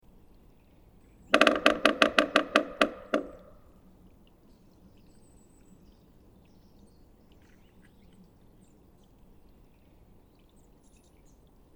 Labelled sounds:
Red-breasted Sapsucker (Sphyrapicus ruber)
- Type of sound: drumming
- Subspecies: ruber
- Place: Cougar Mountain Regional Wildland Park, King Co., Washington, United States
- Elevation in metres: 430
- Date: 2011-04-20 08:50
- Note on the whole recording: natural vocalization; drum from one of a pair of birds